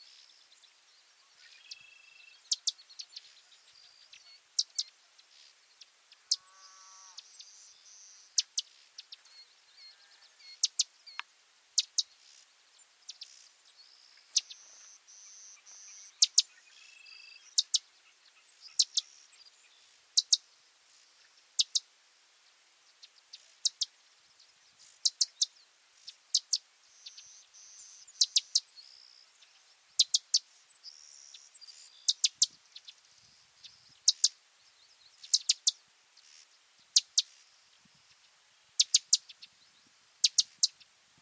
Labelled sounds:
Sedge Wren (Cistothorus stellaris)
- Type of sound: call